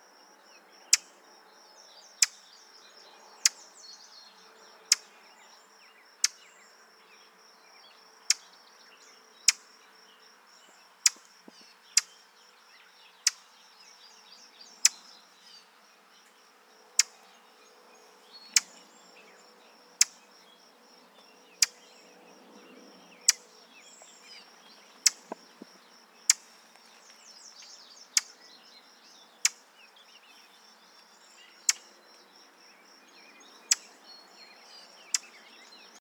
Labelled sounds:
Brown Thrasher (Toxostoma rufum)
- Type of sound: alarm call